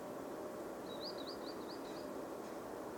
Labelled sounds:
Green Sandpiper (Tringa ochropus)
- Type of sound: nocturnal flight call
- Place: Villebon-sur-Yvette, Essonne, Île-de-France, France
- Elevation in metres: 60
- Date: 2020-10-07 22:30